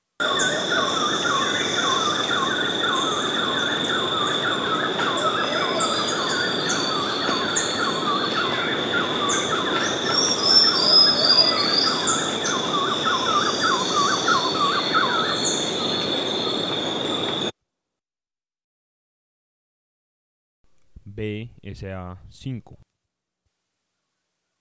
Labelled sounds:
Gorgeted Wood Quail (Odontophorus strophium)